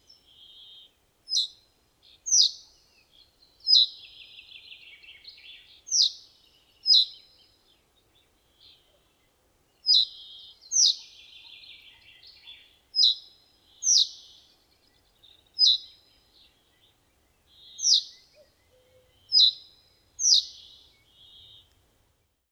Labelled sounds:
Common Reed Bunting (Emberiza schoeniclus)
- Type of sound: song